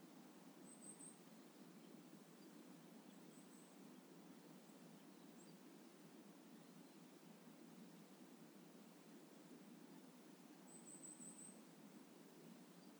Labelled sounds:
Goldcrest (Regulus regulus)
- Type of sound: call
- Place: Bobingen / Schwettinger -in Bayern, Germany
- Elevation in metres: 516
- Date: 2020-11-01